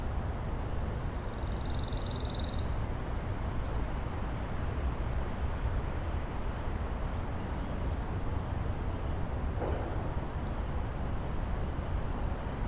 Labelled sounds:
Pine Warbler (Setophaga pinus)
- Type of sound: song
- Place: Deep Run Preserve (near Old Bridge), Middlesex County, New Jersey, United States
- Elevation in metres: 0
- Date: 2021-03-26 08:00
- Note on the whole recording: Mixed hardwood/pine forest